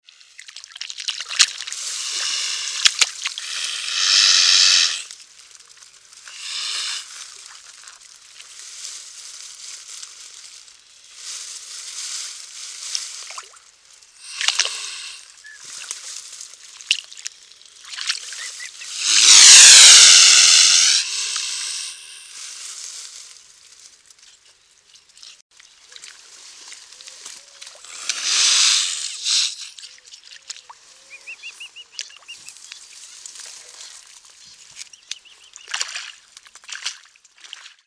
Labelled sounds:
Mute Swan (Cygnus olor)
- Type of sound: song
- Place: Norfolk, United Kingdom
- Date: 2007-06-24